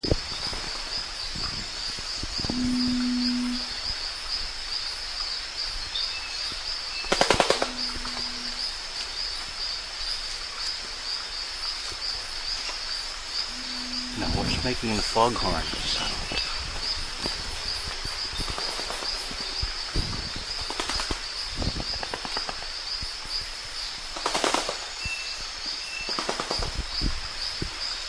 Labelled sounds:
Long-wattled Umbrellabird (Cephalopterus penduliger)
- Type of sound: display
- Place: Buenaventura Reserve, El Oro, Ecuador
- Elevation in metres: 500
- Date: 2007-08-19 6:15